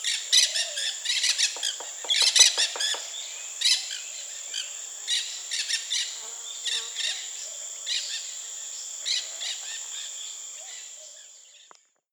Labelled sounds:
Dusky-headed Parakeet (Aratinga weddellii)
- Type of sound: flight call
- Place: Reserva Natural Palmarí, Rio Javarí, AM, Brazil
- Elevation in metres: 80
- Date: 2020-10-13 08:30